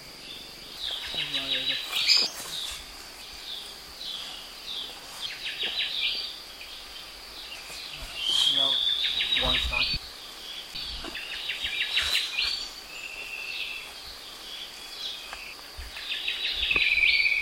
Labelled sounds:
Wallacean Whistler (Pachycephala arctitorquis)
- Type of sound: song
- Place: Damar Island, Southwest Maluku, Indonesia
- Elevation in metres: 320
- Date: 2014-10-16 12:30